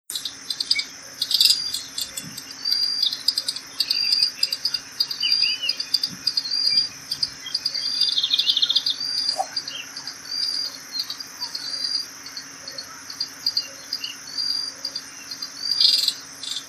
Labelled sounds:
Green Kingfisher (Chloroceryle americana)
- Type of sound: song
- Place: Piscicultura - Goiânia, Goiânia, Goiás, Brazil
- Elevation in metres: 700
- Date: 2017-12-09 07:49